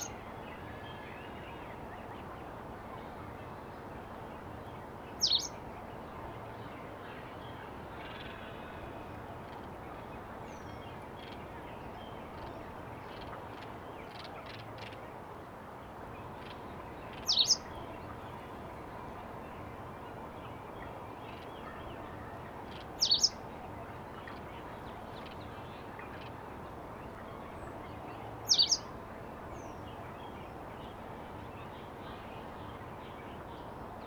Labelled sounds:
White Wagtail (Motacilla alba)
- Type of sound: call